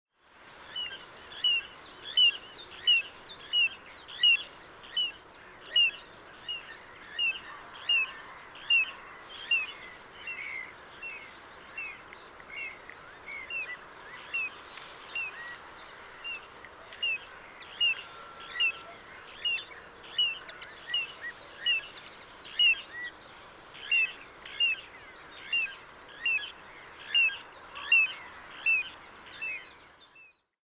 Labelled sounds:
Little Ringed Plover (Charadrius dubius)
- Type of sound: flight call
- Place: Tienen, Vlaams-Brabant, Belgium
- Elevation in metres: 40
- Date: 2021-04-01 08:00